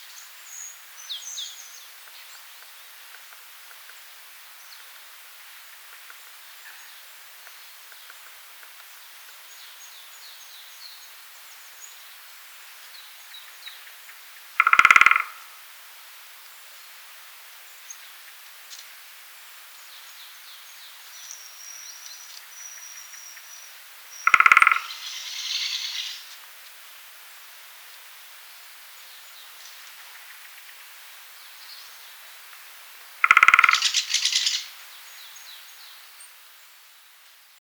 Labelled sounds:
Great Spotted Woodpecker (Dendrocopos major)
- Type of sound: drumming